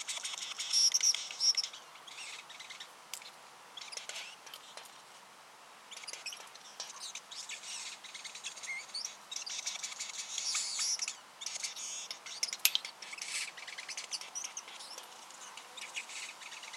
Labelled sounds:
Regent Bowerbird (Sericulus chrysocephalus)
- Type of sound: courtship at bower with female